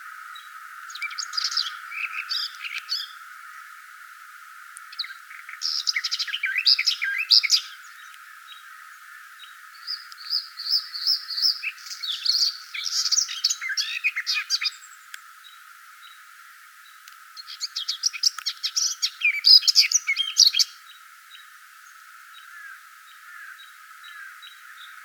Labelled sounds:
Bluethroat (Luscinia svecica)
- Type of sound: song